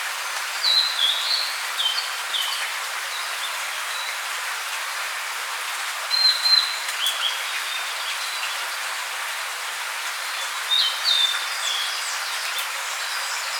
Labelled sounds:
Blue-and-white Flycatcher (Cyanoptila cyanomelana)
- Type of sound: song
- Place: Karuizawa Yacho No Mori, Nagano, Japan
- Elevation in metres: 1000
- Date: 2018-05-14 07:13
- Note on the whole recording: Male singing along a stream